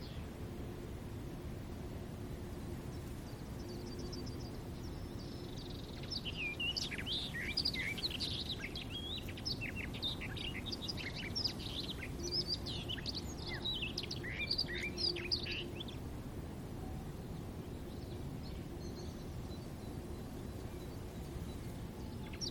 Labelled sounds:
Barred Warbler (Curruca nisoria)